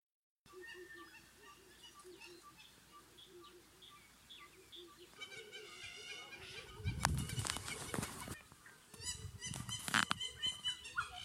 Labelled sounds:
Hamerkop (Scopus umbretta)
- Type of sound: song
- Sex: female, male
- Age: adult
- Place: Blue Crane Route Local Municipality, Western District, Eastern Cape, South Africa
- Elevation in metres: 750
- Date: 2020-02-18 17:50
- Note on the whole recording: The call was slightly modified to cut out ambient noise. Birds were perched but then started mating in dry tree, hence two birds calling at a stage. Adult plumage in both birds. It was a pair of birds